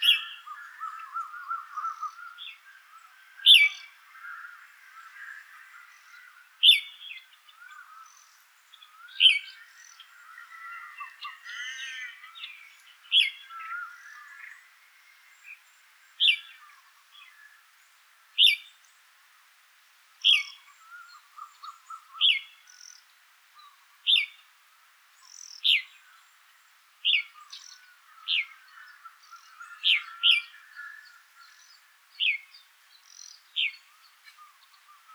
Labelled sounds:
Red-whiskered Bulbul (Pycnonotus jocosus)
- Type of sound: call